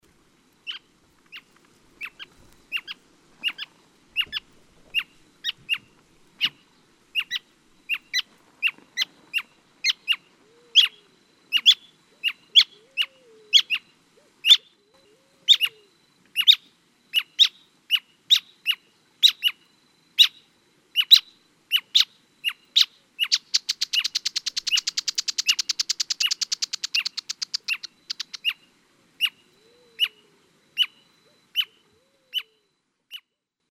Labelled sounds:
Brasilia Tapaculo (Scytalopus novacapitalis)
- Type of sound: call, song
- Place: Serra da Canastra, Minas Gerais, Brazil
- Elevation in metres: 1350
- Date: 2001-04-17 05:50
- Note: Gallery forest in cerrado. Two birds. Response to pre-recorded tape of song